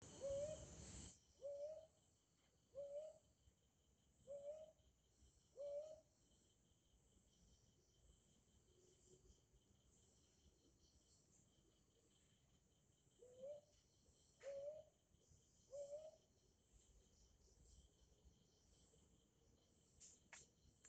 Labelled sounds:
Brown Hawk-Owl (Ninox scutulata)
- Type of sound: call
- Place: Choorakkattukara, Thrissur, Kerala, India
- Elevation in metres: 20
- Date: 2017-08-09 00:12